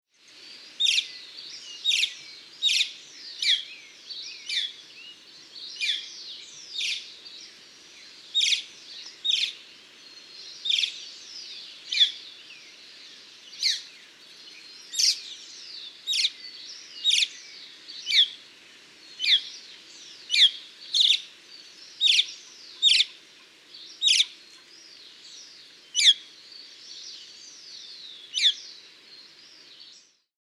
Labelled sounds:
Sooty Thrush (Turdus nigrescens)
- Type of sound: song
- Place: Mirador de Quetzales, km70 Cerro de la Muerte, San José, Costa Rica
- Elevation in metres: 2750
- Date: 2010-03-18 05:25